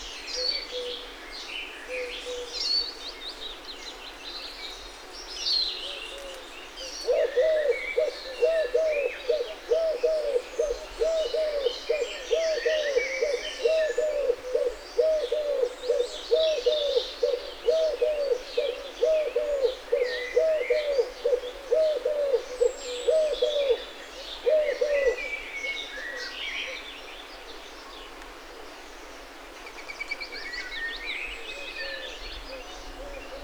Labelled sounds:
Eurasian Collared Dove (Streptopelia decaocto)
- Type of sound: song